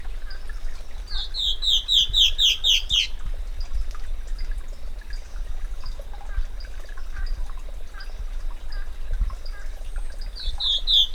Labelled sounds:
Star-throated Antwren (Rhopias gularis)
- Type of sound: song
- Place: Macarani, Bahia, Brazil
- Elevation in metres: 320
- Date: 2016-09-29 10:00